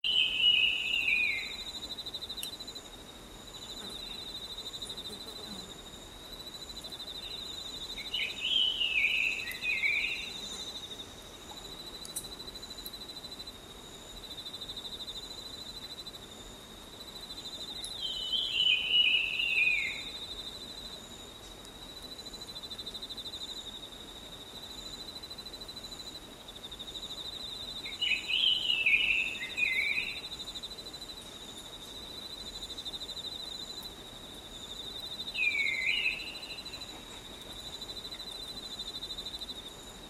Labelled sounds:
Honeyguide Greenbul (Baeopogon indicator)
- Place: Bakoumba, Lekoko, Haut-Ogooue, Gabon
- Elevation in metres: 600
- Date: 2021-08-29 13:49
- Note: In a forest patch